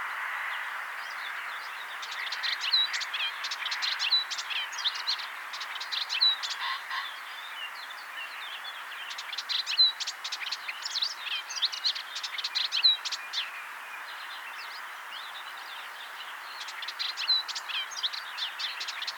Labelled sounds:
Melodious Warbler (Hippolais polyglotta)
- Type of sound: song